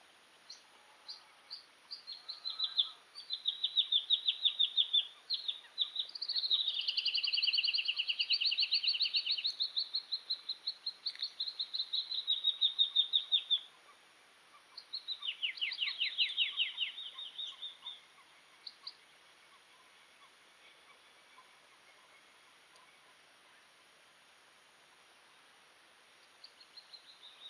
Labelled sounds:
Western Rock Nuthatch (Sitta neumayer)